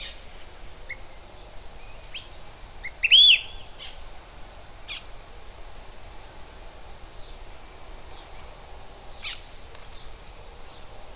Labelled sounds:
Pileated Flycatcher (Xenotriccus mexicanus)
- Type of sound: song
- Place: Yagul, Oaxaca, Mexico
- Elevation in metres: 1500
- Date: 2001-03-21 08:00
- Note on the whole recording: ID certainty 100%. (Archiv. tape 125 side B track 34 seq. A)